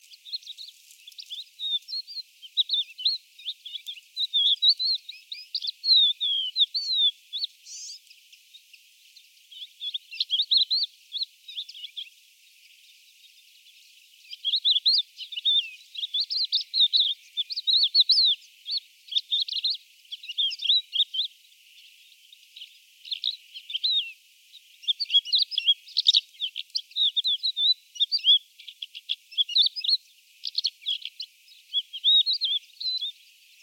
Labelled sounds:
Crested Lark (Galerida cristata)
- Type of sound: song
- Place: Cortijo Salinas, Montecorto, Málaga, Andalucía, Spain
- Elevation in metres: 460
- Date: 2016-10-05 09:30